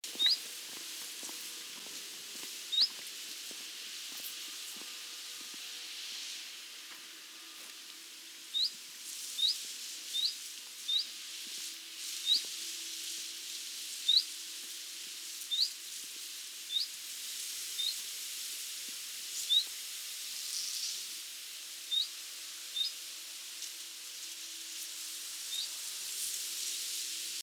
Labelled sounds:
Common Chiffchaff (Phylloscopus collybita)
- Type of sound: call
- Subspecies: abietinus
- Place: Gmina Urszulin (near Zabrodzie), Włodawa County, Lublin Voivodeship, Poland
- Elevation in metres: 160
- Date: 2013-10-12 14:00